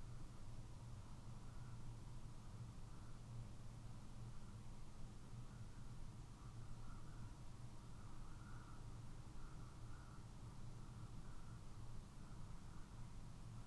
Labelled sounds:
Tawny Owl (Strix aluco)
- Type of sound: call